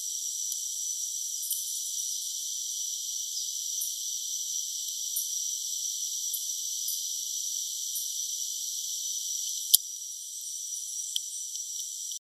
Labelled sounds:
Orange-billed Sparrow (Arremon aurantiirostris)
- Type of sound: song